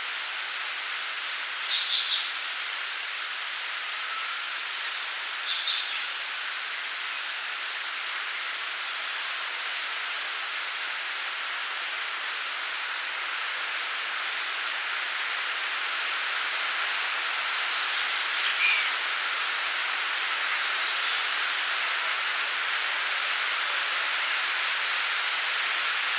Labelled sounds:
Venezuelan Flycatcher (Myiarchus venezuelensis)
- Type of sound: call